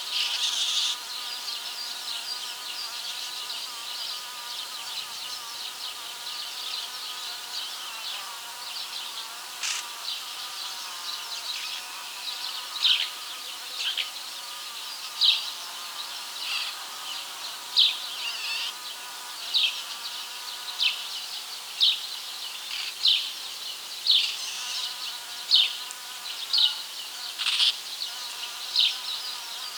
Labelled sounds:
Woodchat Shrike (Lanius senator)